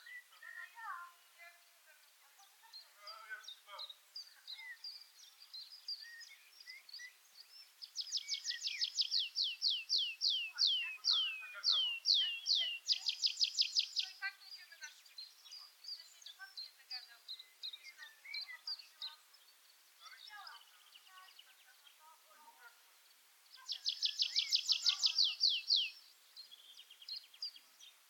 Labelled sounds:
Tree Pipit (Anthus trivialis)
- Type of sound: song